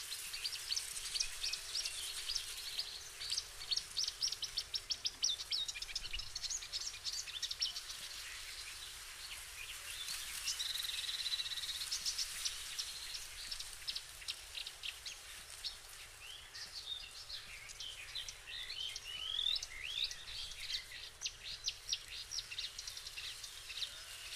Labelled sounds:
Marsh Warbler (Acrocephalus palustris)
- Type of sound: song